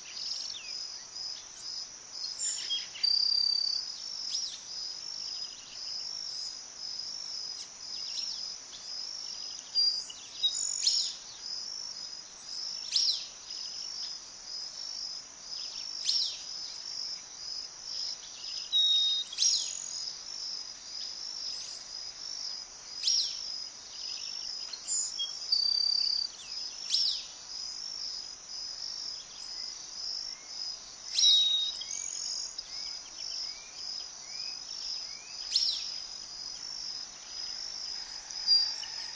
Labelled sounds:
Grassland Sparrow (Ammodramus humeralis)
- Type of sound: song